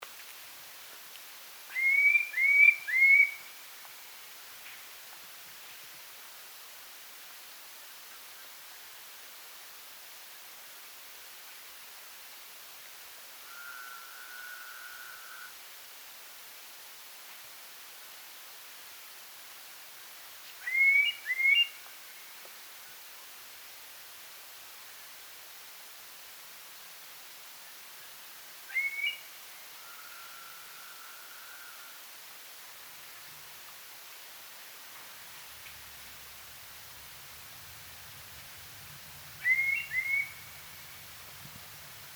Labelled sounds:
Long-billed Curlew (Numenius americanus)
- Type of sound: call, flight call
- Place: Hidden Beaches, Blythe, Riverside County, California, United States
- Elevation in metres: 80
- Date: 2020-03-29 17:30